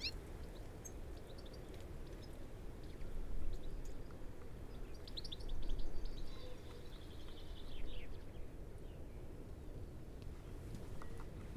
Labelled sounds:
European Goldfinch (Carduelis carduelis)
- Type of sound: song